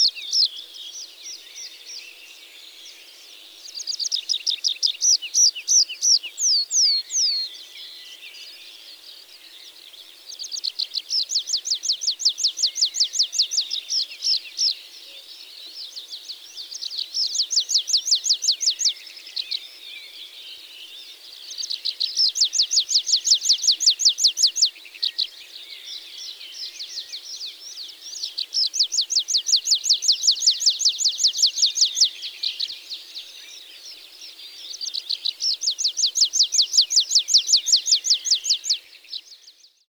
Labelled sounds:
Tree Pipit (Anthus trivialis)
- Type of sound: song